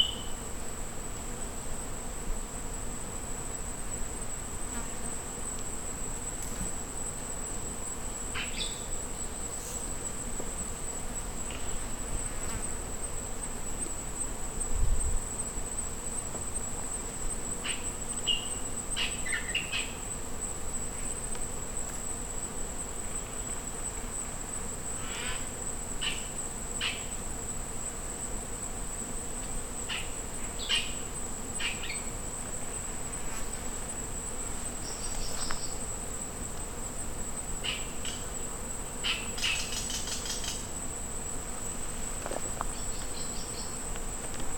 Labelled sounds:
Cook Reed Warbler (Acrocephalus kerearako)
- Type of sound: song